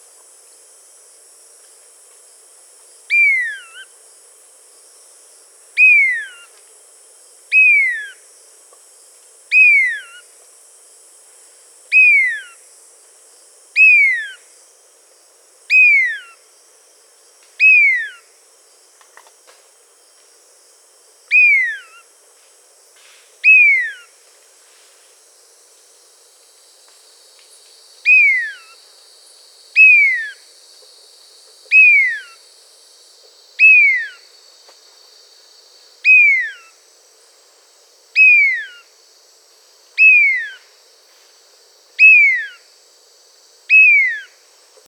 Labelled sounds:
Dusky-tailed Flatbill (Ramphotrigon fuscicauda)